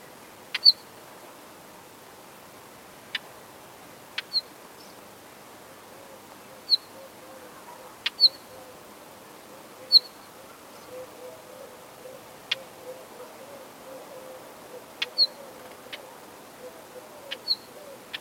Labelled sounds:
Northern Wheatear (Oenanthe oenanthe)
- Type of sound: alarm call
- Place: Kuressaare, Saaremaa Parish, Saare maakond, Estonia
- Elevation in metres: 5
- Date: 2020-06-23 20:30
- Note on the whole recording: Small bird making noise if someone is near, in the roof of the woodshed, there is a nest somewhere inside, young ones can be heard some times, but not in this recording. Maybe trying to take another recording later